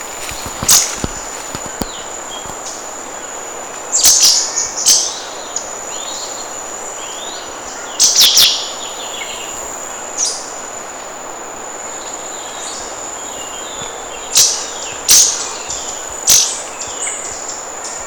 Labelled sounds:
Yellow-green Grosbeak (Caryothraustes canadensis)
- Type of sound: call
- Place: Cerro Pirre, Darien, Panama
- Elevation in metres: 1550
- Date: 2000-12-28